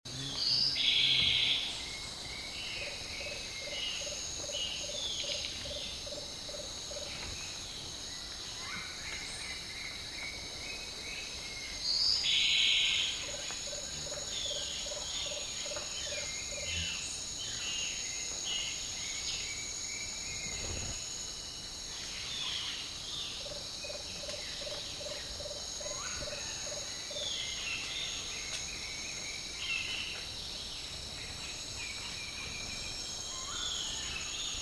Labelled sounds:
Lemon-throated Barbet (Eubucco richardsoni)